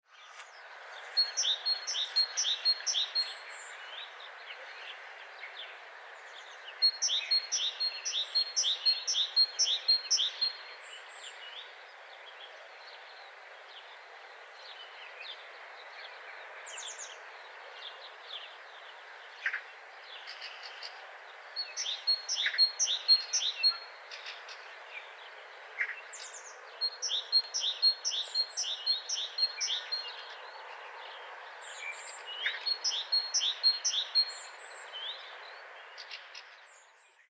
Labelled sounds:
Great Tit (Parus major)
- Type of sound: song
- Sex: male
- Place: Mława (near Mlawa), Mława County, Masovian Voivodeship, Poland
- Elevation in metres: 140
- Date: 2016-04-05 17:00
- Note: Same bird XC310675, XC310676, XC310678, XC310679